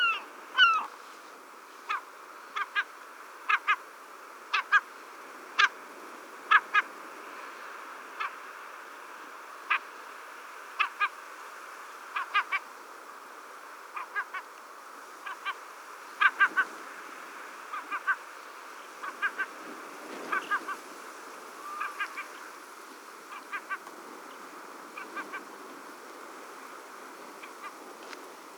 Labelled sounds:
Vega Gull (Larus vegae)
- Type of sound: call
- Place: Allaikhovsky District, Sakha Republic, Russian Federation
- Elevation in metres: 10
- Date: 2017-07-09 19:30